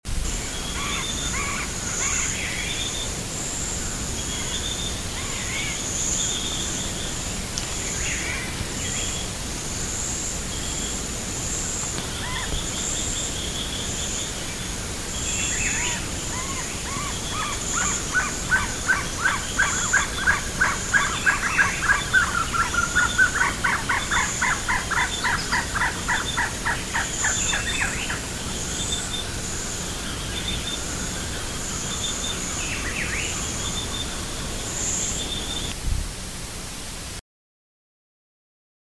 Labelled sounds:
Russet-throated Puffbird (Hypnelus ruficollis)
- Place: PNN Tayrona, sectores Cañaveral y Arrecifes, Colombia
- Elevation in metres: 155
- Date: 1996-01-09